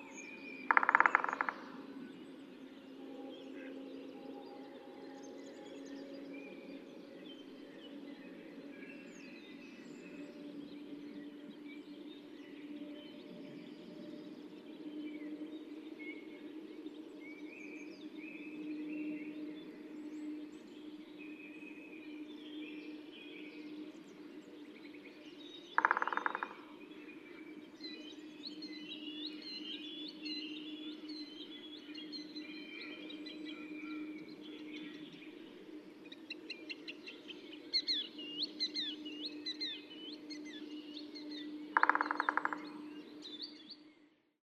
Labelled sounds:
Eurasian Three-toed Woodpecker (Picoides tridactylus)
- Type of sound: drumming